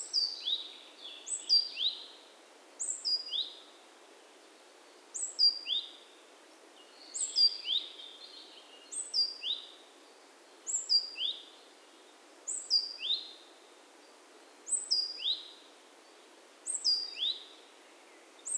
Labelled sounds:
Great Tit (Parus major)